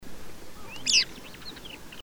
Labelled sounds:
Blyth's Pipit (Anthus godlewskii)
- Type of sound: call
- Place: Telmen Nuur, Mongolia
- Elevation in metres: 2170
- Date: 2013-05-26 08:17